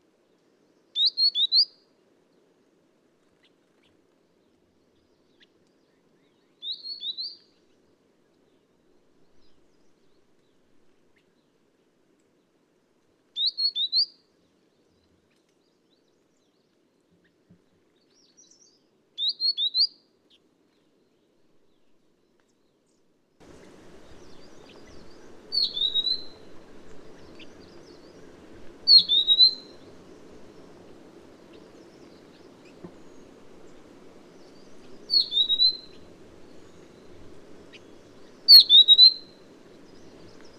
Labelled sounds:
Grey-headed Canary-flycatcher (Culicicapa ceylonensis)
- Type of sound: song